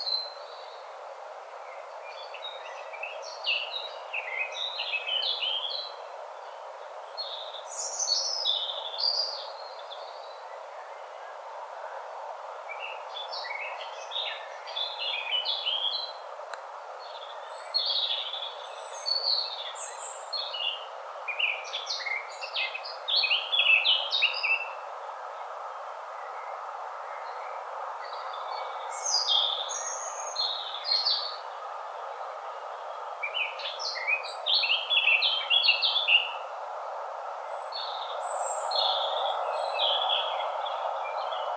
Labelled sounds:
European Robin (Erithacus rubecula)
- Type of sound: song